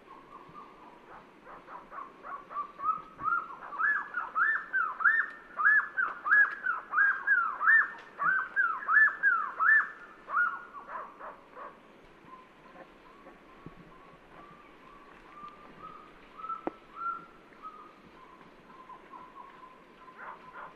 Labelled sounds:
Brown Mesite (Mesitornis unicolor)
- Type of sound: song